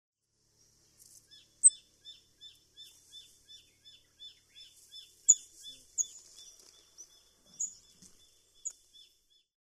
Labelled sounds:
Blue-headed Sunbird (Cyanomitra alinae)
- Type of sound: call
- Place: Ruhija, Bwindi Impenetrable Forest, Kisoro, Western Region, Uganda
- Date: 2022-06-29 07:00